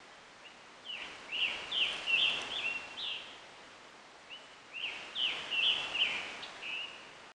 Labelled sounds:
Scarlet Tanager (Piranga olivacea)
- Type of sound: call, song
- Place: Burrillville, Providence County, Rhode Island, United States
- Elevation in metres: 160
- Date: 2014-06-16 16:30